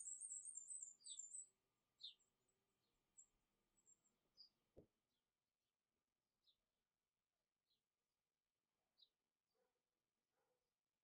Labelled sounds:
Western Spindalis (Spindalis zena)
- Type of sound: song